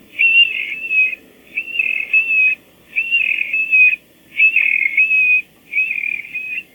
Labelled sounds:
Eurasian Stone-curlew (Burhinus oedicnemus)
- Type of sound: song
- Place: Erg Chebbi, Morocco
- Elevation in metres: 750
- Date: 2012-04-28 07:00